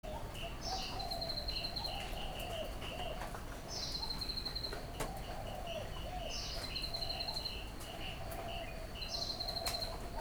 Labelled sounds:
Two-barred Warbler (Phylloscopus plumbeitarsus)
- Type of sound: call
- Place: Tambon Mae Win, Amphoe Mae Wang, Chang Wat Chiang Mai, Thailand
- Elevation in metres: 460
- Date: 2018-11-01 15:30